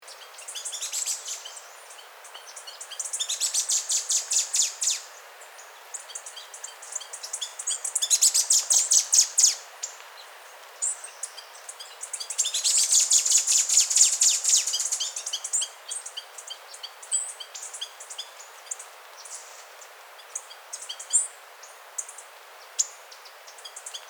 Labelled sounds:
Black-eared Hemispingus (Sphenopsis melanotis)
- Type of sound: song
- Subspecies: melanotis
- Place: R. N. Rio Blanco, Caldas, Colombia
- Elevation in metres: 2800
- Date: 2008-07-20 08:00